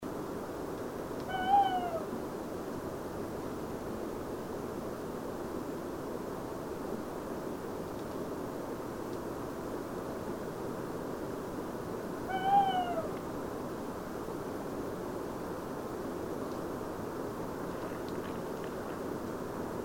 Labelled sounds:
Tawny Owl (Strix aluco)
- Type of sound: song
- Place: Can Estruc, Esparreguera, Catalunya, Spain
- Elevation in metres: 140
- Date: 2018-12-01 18:30